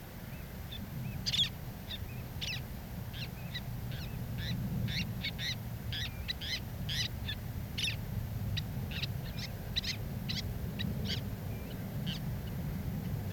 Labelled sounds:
Least Tern (Sternula antillarum)
- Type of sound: flight call
- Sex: male
- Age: adult
- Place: Portrane, County Dublin, Ireland
- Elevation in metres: 1
- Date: 2021-06-27 11:10
- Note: Recored at a small Little Tern colony